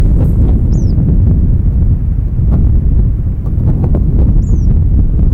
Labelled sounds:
Red-throated Pipit (Anthus cervinus)
- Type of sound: call
- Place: Herdla, Askøy, Vestland, Norway
- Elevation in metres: 20
- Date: 2022-10-04 10:00